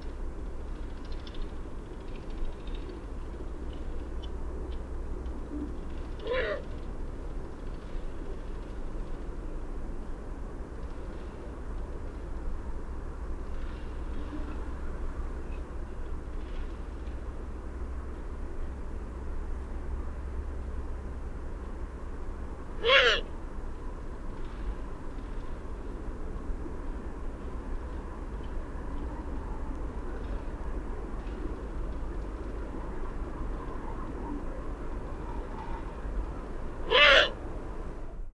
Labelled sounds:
Eurasian Eagle-Owl (Bubo bubo)